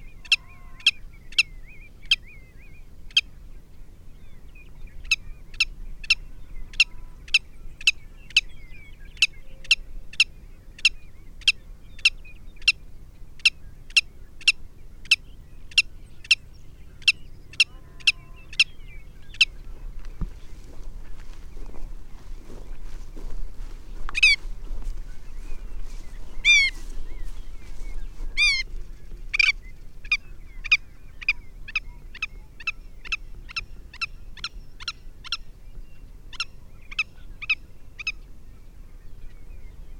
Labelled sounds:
Willet (Tringa semipalmata)